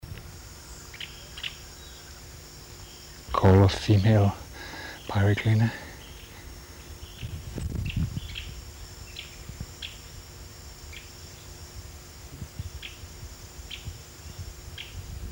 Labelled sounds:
Western Fire-eye (Pyriglena maura)
- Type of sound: call
- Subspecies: castanoptera
- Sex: female
- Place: Napo: V.Sumaco: 1 km S "Wild Sumaco Lodge", Ecuador
- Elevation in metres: 1400
- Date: 2009-02-15 07:15